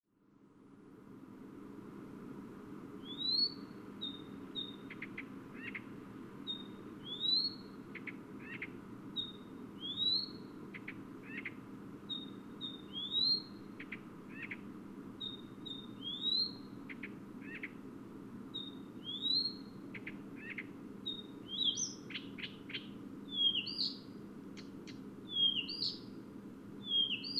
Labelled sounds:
Blyth's Reed Warbler (Acrocephalus dumetorum)
- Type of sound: song
- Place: Krywiatycze, Podlaskie Voivodeship, Poland
- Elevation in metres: 170
- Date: 2018-06-21 01:30